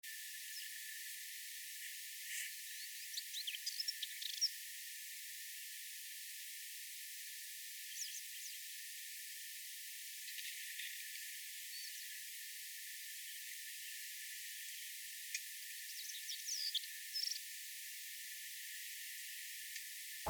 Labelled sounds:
Red-tailed Shrike (Lanius phoenicuroides)
- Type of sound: song
- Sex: female
- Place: Shieli District, Kyzylorda Province, Kazakhstan
- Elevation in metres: 140
- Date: 2014-05-01 17:30